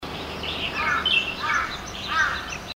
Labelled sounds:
Large-billed Crow (Corvus macrorhynchos)
- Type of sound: call
- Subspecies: colonorum
- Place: Titop Island, Cat Hai District, Hai Phong, Vietnam
- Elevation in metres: 10
- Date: 2013-04-28 06:00
- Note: Several seen around the boat